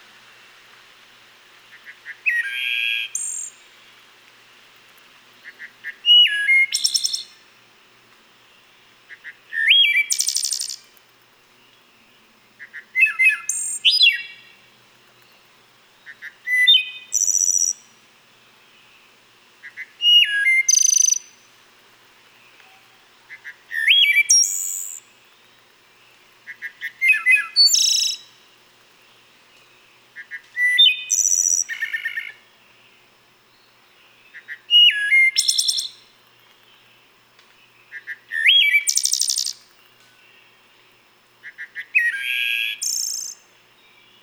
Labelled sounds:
Wood Thrush (Hylocichla mustelina)
- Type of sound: dawn song